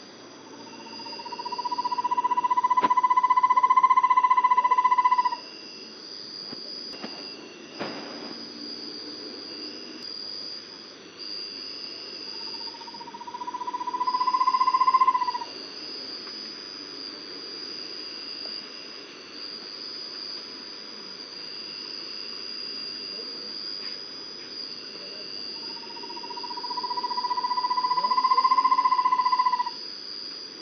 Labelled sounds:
Buff-fronted Owl (Aegolius harrisii)
- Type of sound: song
- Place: Meruoca, Ceará, Brazil
- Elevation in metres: 600
- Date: 2017-03-07 04:30